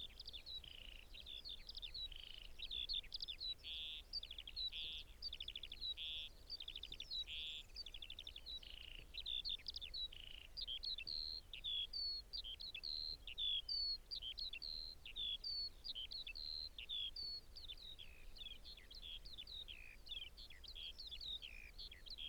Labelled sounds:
Eurasian Skylark (Alauda arvensis)
- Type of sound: song